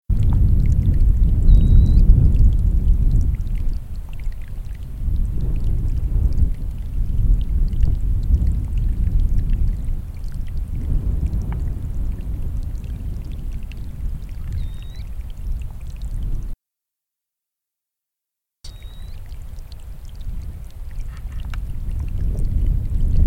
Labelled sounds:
Yellow-bridled Finch (Melanodera xanthogramma)
- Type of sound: call
- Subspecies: xanthogramma
- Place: Cerro de la Bandera, Puerto Williams, Chile
- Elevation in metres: 600
- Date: 2010-01-18 13:00